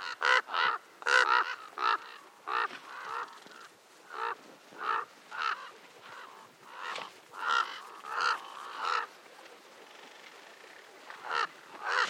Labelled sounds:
Northern Raven (Corvus corax)
- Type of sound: call